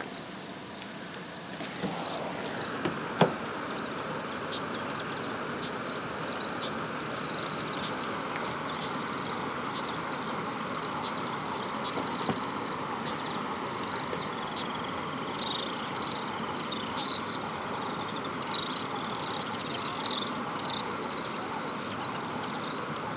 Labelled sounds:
Little Swift (Apus affinis)
- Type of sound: call